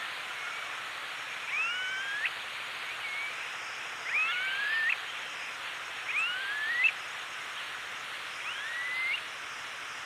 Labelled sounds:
Smooth-billed Ani (Crotophaga ani)
- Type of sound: call
- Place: Rio dos Frades, Trancoso, Bahia, Brazil
- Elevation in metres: 5
- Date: 1997-09-19 11:11